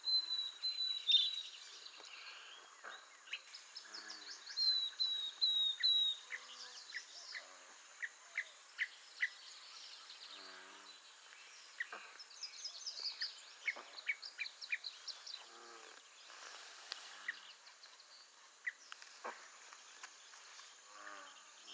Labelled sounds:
Northern Beardless Tyrannulet (Camptostoma imberbe)